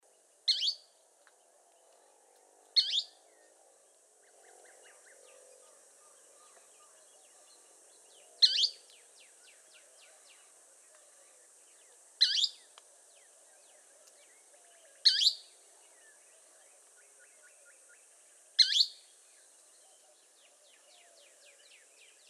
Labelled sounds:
Thick-billed Kingbird (Tyrannus crassirostris)
- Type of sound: call
- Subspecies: pompalis
- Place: Parque La Colorada, Álamos, Sonora, Mexico
- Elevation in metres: 400
- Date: 2018-07-19 18:27
- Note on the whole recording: vesper calling